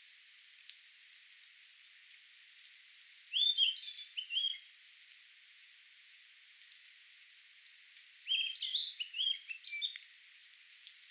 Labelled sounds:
Green-backed Flycatcher (Ficedula elisae)
- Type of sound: song